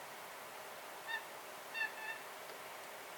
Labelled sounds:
Eurasian Coot (Fulica atra)
- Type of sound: Nocturnal flight call, flight call
- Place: Châlons-en-Champagne, Marne, Grand Est, France
- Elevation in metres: 90
- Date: 2019-03-17 23:30